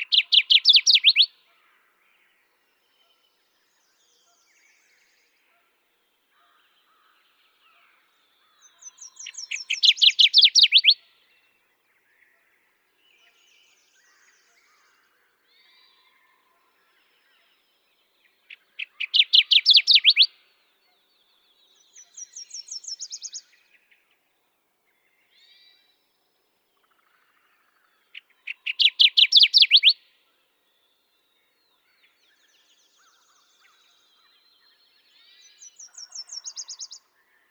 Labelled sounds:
Kirtland's Warbler (Setophaga kirtlandii)
- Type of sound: song